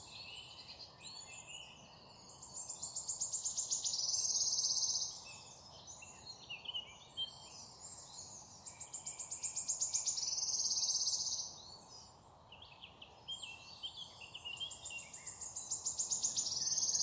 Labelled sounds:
Wood Warbler (Phylloscopus sibilatrix)
- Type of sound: song